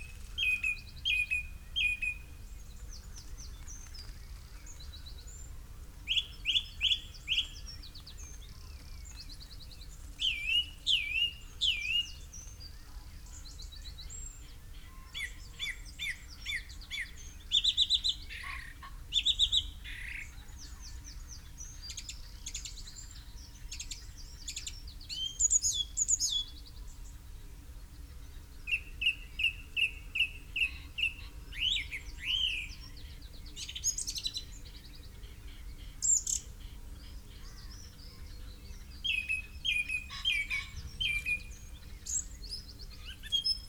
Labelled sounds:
Song Thrush (Turdus philomelos)
- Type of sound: song